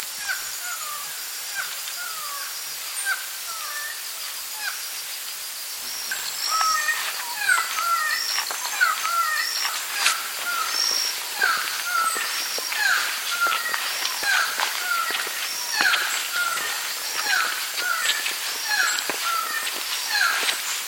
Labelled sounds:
Helmeted Friarbird (Philemon buceroides)
- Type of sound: song
- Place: Apui, Alor, Indonesia
- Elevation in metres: 1100
- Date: 2014-10-10 16:00